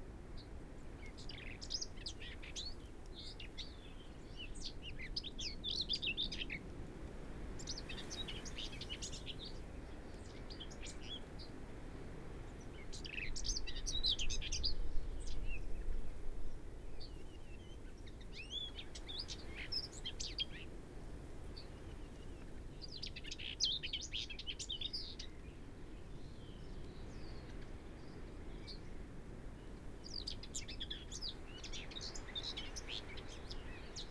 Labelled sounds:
Common Whitethroat (Curruca communis)